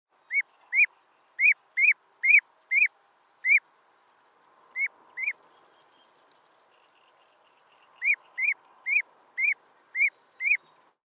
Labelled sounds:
Common Ringed Plover (Charadrius hiaticula)
- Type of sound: call
- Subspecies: hiaticula
- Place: Gmina Leszno (near Leszno), Powiat warszawski zachodni, mazowieckie, Poland
- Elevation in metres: 90
- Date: 2018-06-20 15:00